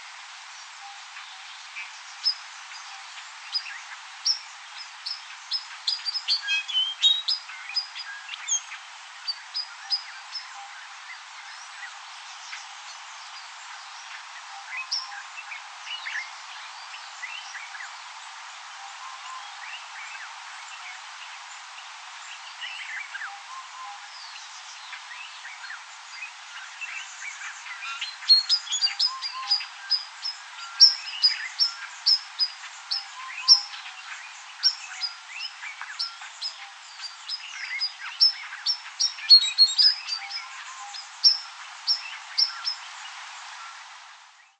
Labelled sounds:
Sharpe's Starling (Poeoptera sharpii)